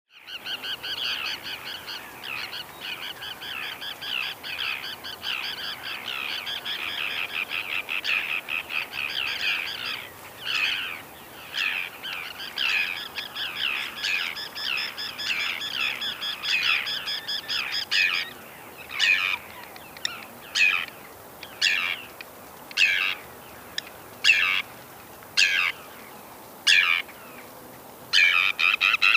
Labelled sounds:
Forster's Tern (Sterna forsteri)
- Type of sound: flight call
- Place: Otay Lakes, San Diego Co., California, United States
- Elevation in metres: 140
- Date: 2015-05-03 08:42